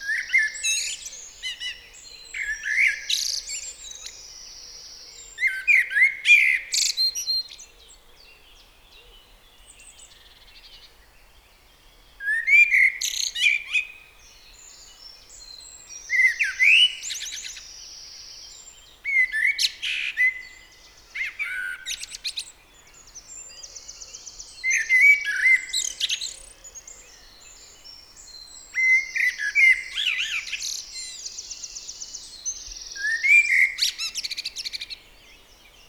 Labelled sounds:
Common Blackbird (Turdus merula)
- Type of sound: song